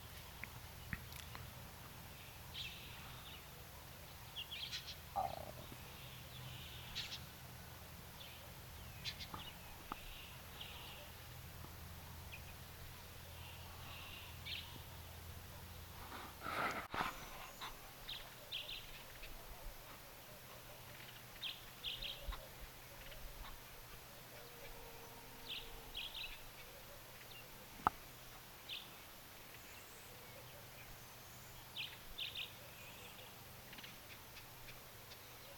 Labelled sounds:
Familiar Chat (Oenanthe familiaris)
- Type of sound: call